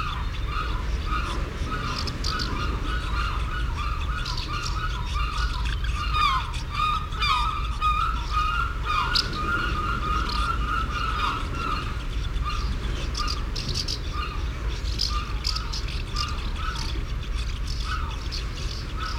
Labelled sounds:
Common House Martin (Delichon urbicum)